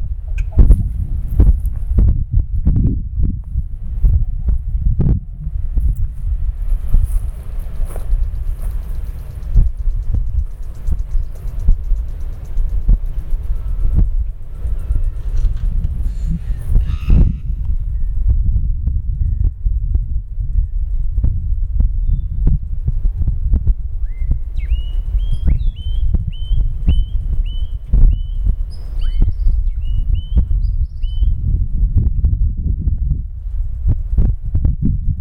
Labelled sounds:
Great-tailed Grackle (Quiscalus mexicanus)
- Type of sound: call